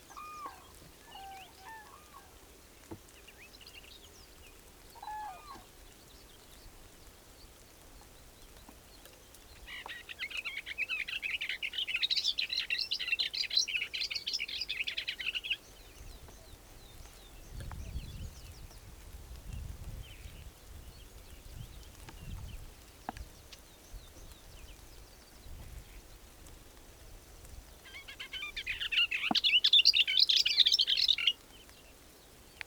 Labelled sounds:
Booted Warbler (Iduna caligata)
- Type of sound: song